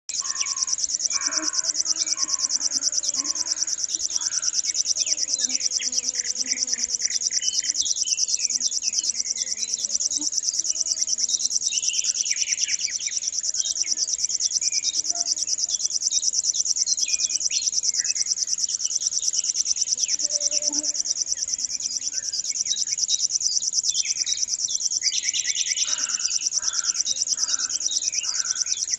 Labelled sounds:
River Warbler (Locustella fluviatilis)
- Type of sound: song
- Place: Brandenburg (near Heidesee), Brandenburg, Germany
- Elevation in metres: 40
- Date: 2017-05-29 04:32